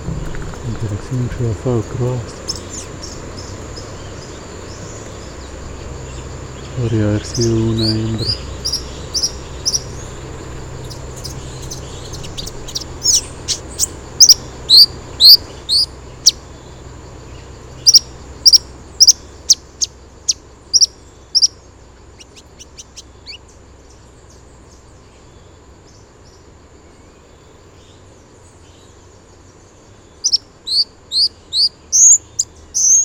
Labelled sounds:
Scaly-breasted Hummingbird (Phaeochroa cuvierii)
- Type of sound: song